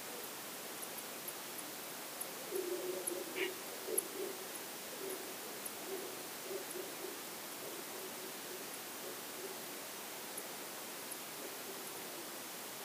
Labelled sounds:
Purple Heron (Ardea purpurea)
- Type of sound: nocturnal flight call